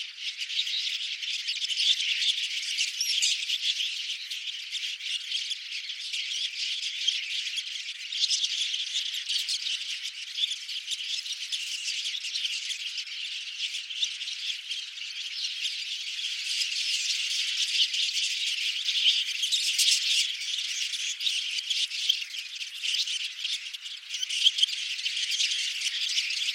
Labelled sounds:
Purple Sandpiper (Calidris maritima)